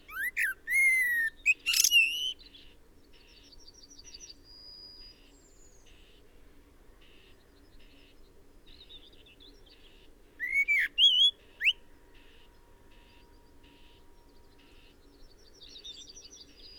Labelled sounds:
Common Blackbird (Turdus merula)